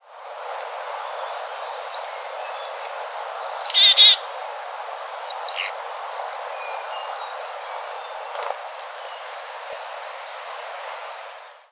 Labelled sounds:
Black-capped Chickadee (Poecile atricapillus)
- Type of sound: call
- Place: Bloomingdale Bog, NY, United States
- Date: 2011-08-10 08:30